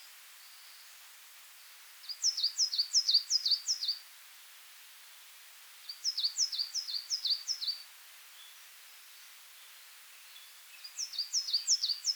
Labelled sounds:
Coal Tit (Periparus ater)
- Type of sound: song